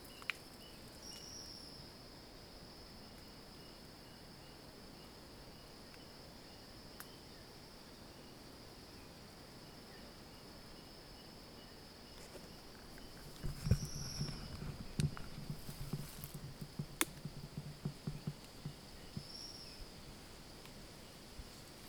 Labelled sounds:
Melanesian Thicketbird (Cincloramphus whitneyi)
- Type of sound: song